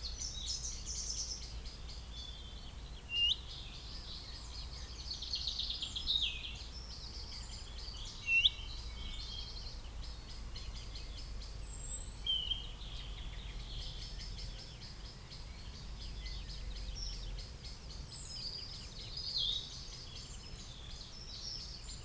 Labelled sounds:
Willow Warbler (Phylloscopus trochilus)